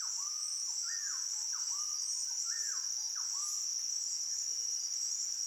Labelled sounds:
Black-bellied Wren (Pheugopedius fasciatoventris)
- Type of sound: song
- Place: Portobelo, Provincia de Colón, Panama
- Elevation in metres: 70
- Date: 2017-09-23 09:00
- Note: ID help please. MOTMOT?